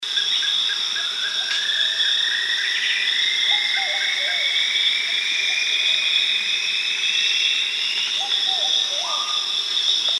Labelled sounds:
Cinnamon-rumped Foliage-gleaner (Philydor pyrrhodes)
- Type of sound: song
- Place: Reserva Extrativista Alto Juruá. Pedra Pintada, Brazil
- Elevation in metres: 240
- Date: 1999-09-16 06:56